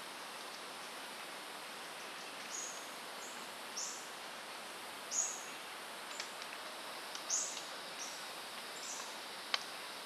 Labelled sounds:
Brush Cuckoo (Cacomantis variolosus)
- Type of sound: song